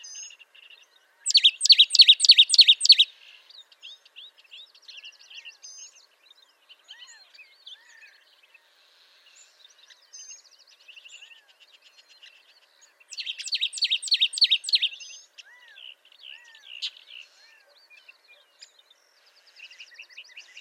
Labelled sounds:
Canyon Towhee (Melozone fusca)
- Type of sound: dawn song